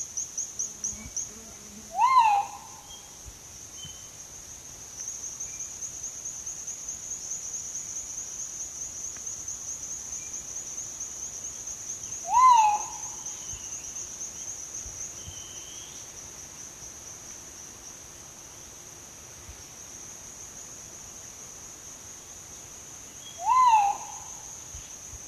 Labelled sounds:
Trumpet Manucode (Phonygammus keraudrenii)
- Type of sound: call